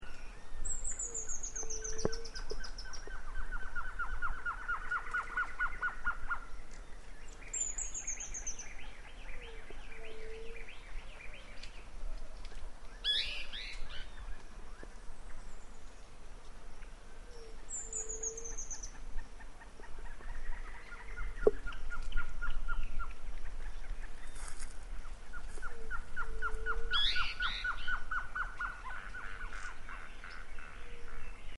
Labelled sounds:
Blue-crowned Trogon (Trogon curucui)
- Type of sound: song
- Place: Pantanal Wildlife Center, MT, Brazil
- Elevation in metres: 110
- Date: 2011-09-02 08:00
- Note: Group of males and females moving through semi-open woodland. Perched occasionally on relatively low branches. Habitat is tropical deciduous woodland